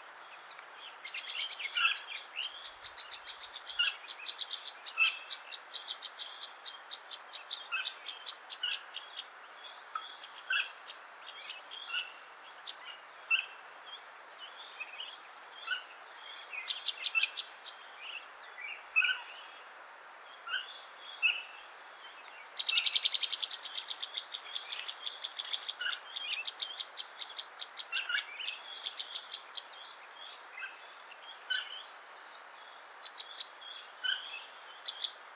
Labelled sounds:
Greater Yellownape (Chrysophlegma flavinucha)
- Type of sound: call